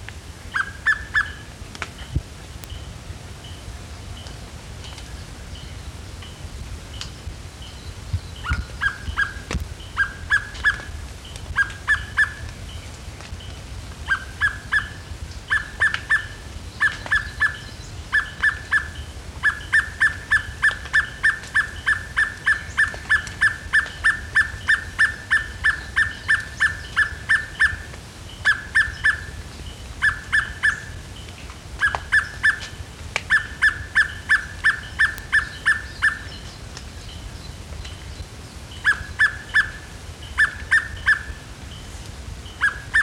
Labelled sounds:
Blackish Tapaculo (Scytalopus latrans)
- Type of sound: song